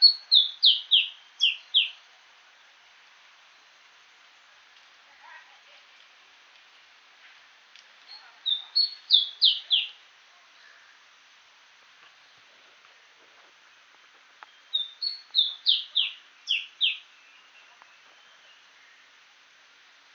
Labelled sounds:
Splendid Sunbird (Cinnyris coccinigastrus)
- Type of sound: song